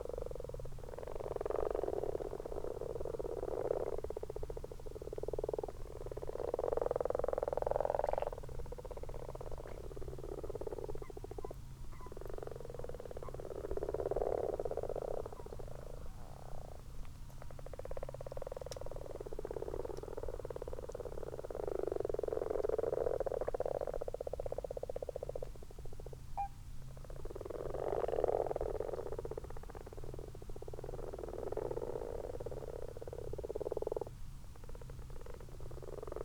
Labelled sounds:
Common Frog (Rana temporaria)
- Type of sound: advertisement call